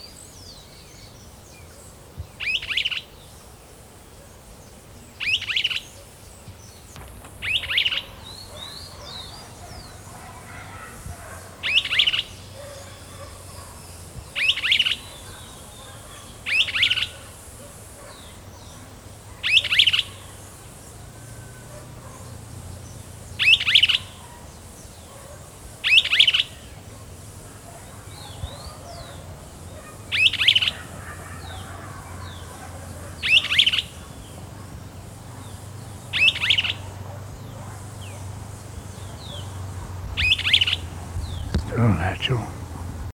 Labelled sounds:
Streaked Flycatcher (Myiodynastes maculatus)
- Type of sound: dawn song